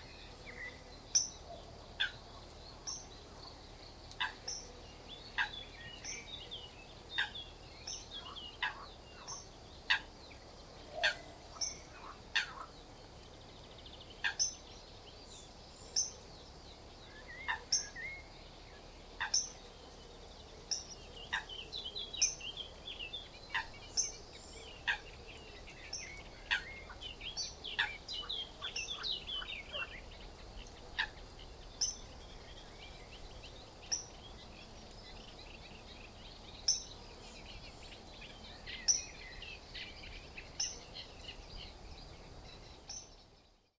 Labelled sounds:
Eurasian Coot (Fulica atra)
- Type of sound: call